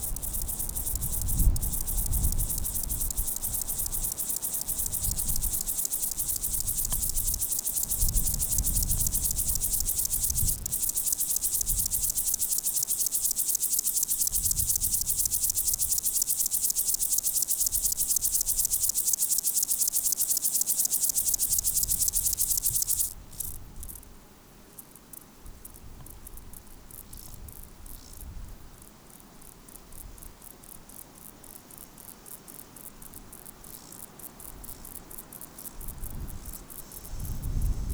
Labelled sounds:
Chorthippus apricarius
- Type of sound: courtship song